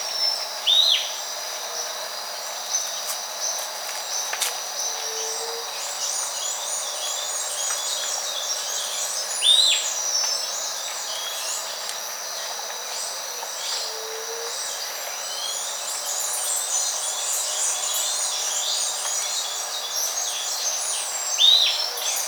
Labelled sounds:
Fuscous Flycatcher (Cnemotriccus fuscatus)
- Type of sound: call
- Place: Sani Lodge, Sucumbíos, Ecuador
- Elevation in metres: 240
- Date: 2019-06-01 07:30